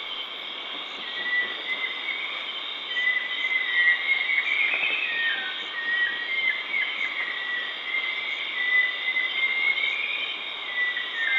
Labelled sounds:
Hook-billed Kingfisher (Melidora macrorrhina)
- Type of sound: song